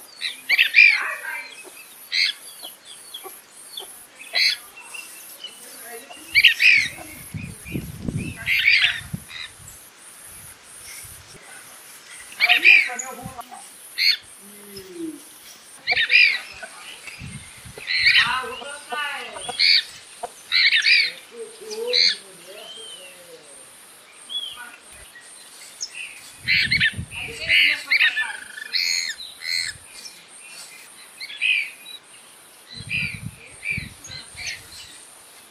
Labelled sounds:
Swainson's Flycatcher (Myiarchus swainsoni)
- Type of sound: song